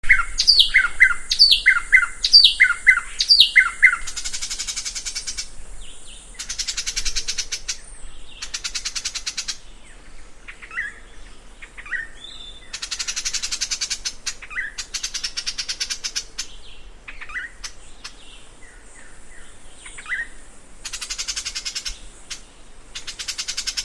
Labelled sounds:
Long-billed Wren (Cantorchilus longirostris)
- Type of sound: call, song
- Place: Reserva Ecológica de Guapi Açu (REGUA), RJ, Brazil
- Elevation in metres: 30
- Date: 2011-12-05 11:24
- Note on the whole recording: Natural song and scold calls, recorded at close range in the regrowing forest off the main wetlands